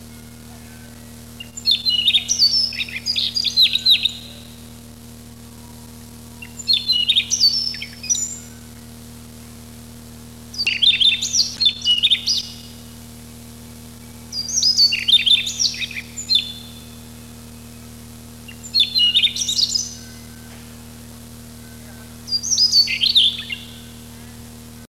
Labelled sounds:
Siberian Rubythroat (Calliope calliope)
- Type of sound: song